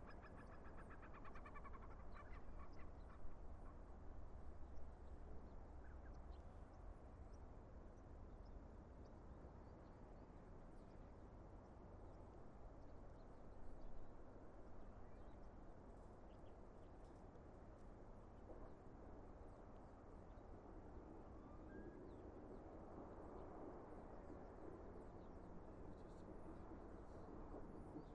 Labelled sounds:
Tibetan Snowcock (Tetraogallus tibetanus)